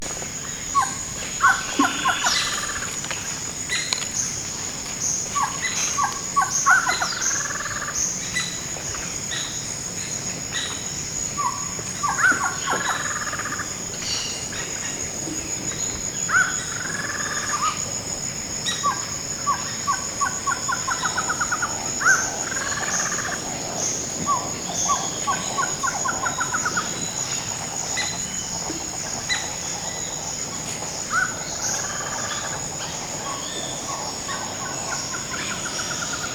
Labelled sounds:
Castelnau's Antshrike (Thamnophilus cryptoleucus)
- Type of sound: call, song
- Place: Careiro da Várzea, Careiro da Várzea, Amazonas, Brazil
- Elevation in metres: 10
- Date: 2015-05-21 06:30
- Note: Both male and female calling from Cecropia dominated forest on river island